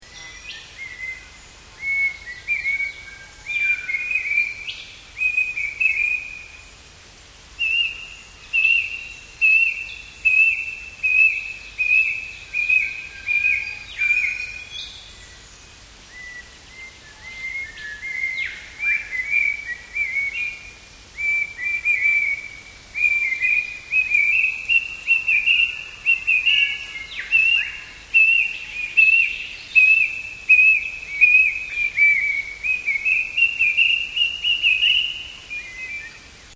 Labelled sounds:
Brush Cuckoo (Cacomantis variolosus)
- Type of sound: call
- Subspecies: variolosus
- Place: Sunny Corner, NSW, Australia
- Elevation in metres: 1203
- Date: 1988-12-02 07:05
- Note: ascending & descending calls from a pair